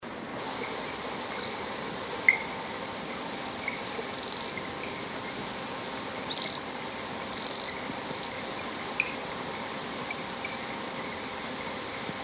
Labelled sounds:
Agile Tit-Tyrant (Uromyias agilis)
- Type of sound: call
- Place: Pichincha: 2 km S San Juan, Volcán Atacazo, Ecuador
- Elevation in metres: 3500
- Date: 1983-10-19